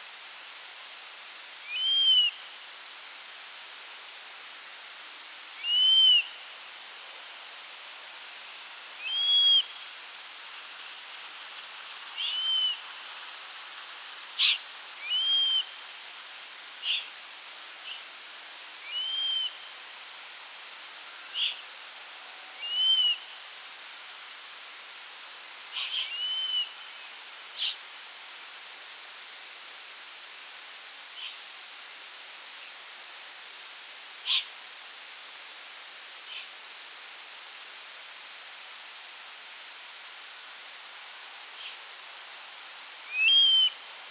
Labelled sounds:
Eurasian Stone-curlew (Burhinus oedicnemus)